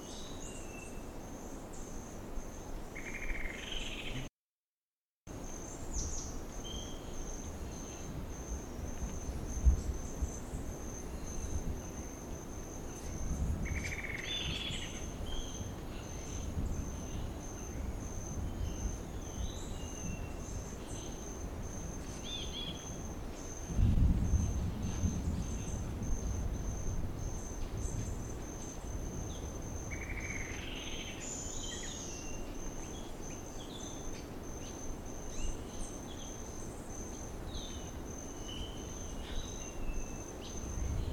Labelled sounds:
Spotted Barbtail (Premnoplex brunnescens)